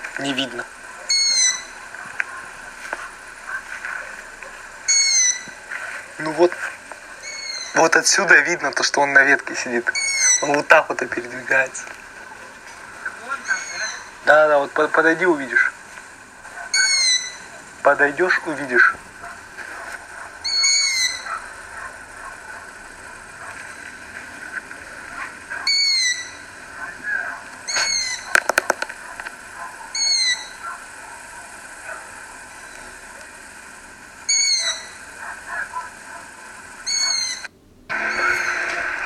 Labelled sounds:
Long-eared Owl (Asio otus)
- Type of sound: begging call